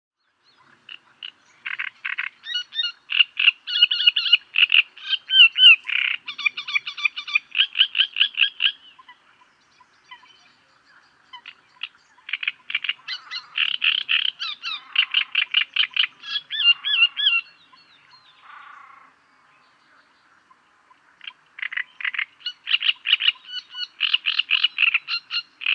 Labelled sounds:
Great Reed Warbler (Acrocephalus arundinaceus)
- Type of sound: song
- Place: Villars-les-Dombes, Ain, Rhône-Alpes, France
- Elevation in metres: 280
- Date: 2011-05-21